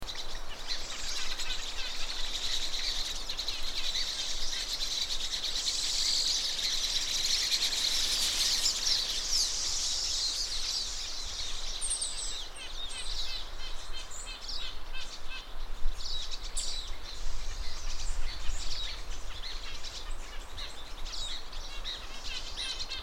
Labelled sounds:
Pine Siskin (Spinus pinus)